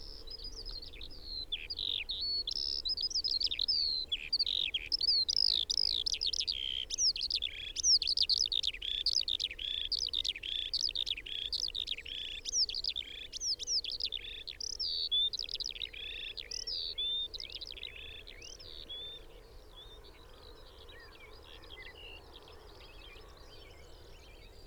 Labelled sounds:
Eurasian Skylark (Alauda arvensis)
- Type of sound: song
- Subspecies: arvensis
- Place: Ryedale District, (near West Lutton), North Yorkshire, England, United Kingdom
- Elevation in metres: 90
- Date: 2021-05-13 06:31